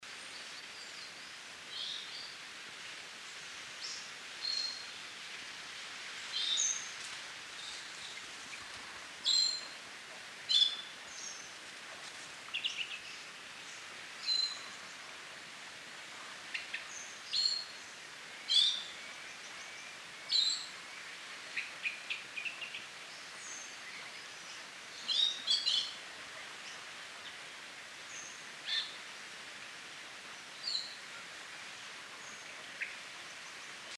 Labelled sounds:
Blacksmith Thrush (Turdus subalaris)
- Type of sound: call, subsong
- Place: Vale dos Garcias, Aiuruoca, Minas Gerais, Brazil
- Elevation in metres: 1670
- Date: 2022-02-27 7:00
- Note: DCB 844-1